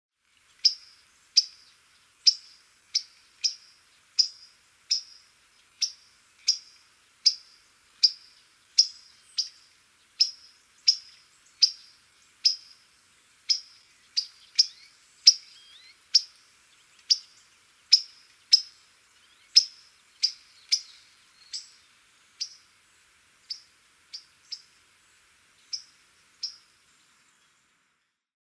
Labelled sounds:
Northern Waterthrush (Parkesia noveboracensis)
- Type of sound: call
- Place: Aransas NWR, Aransas Co, Texas, United States
- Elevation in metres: 0
- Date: 2012-02-03 10:30